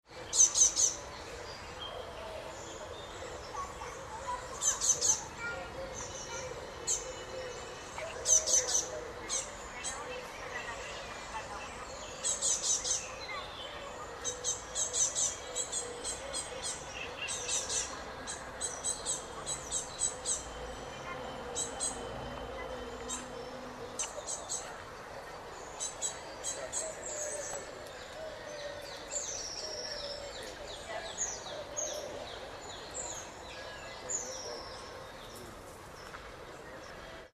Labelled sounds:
Great Tit (Parus major)
- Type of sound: begging call
- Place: Jardí Botànic de la Universitat de València, Comunidad Valenciana, Spain
- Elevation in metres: 20
- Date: 2019-06-23 16:41